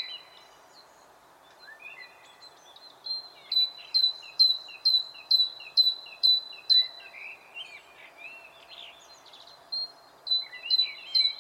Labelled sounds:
Great Tit (Parus major)